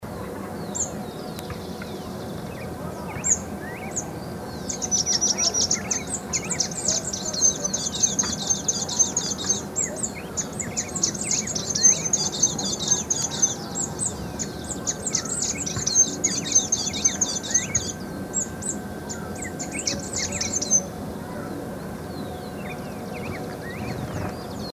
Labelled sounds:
Scrub Tanager (Stilpnia vitriolina)
- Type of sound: song
- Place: Pichincha: La Buena Esperanza, Tumbaco, Ecuador
- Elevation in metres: 2300
- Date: 1997-02-08